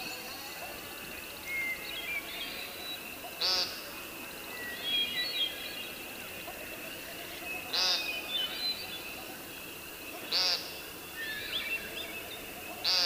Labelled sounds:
American Woodcock (Scolopax minor)